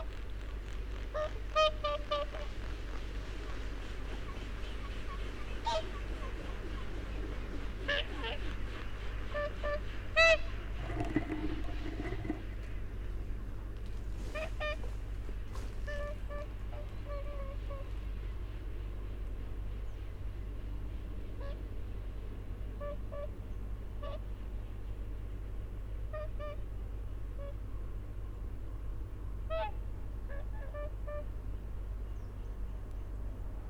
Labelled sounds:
Whooper Swan (Cygnus cygnus)
- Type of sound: flight call